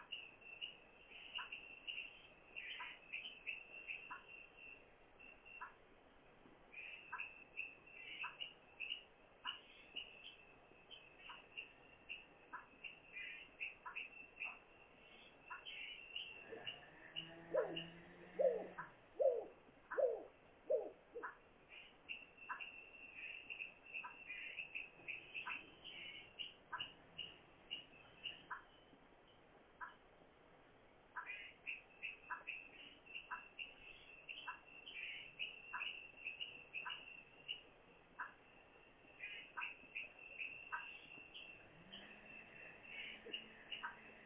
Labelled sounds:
Mottled Owl (Strix virgata)
- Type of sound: song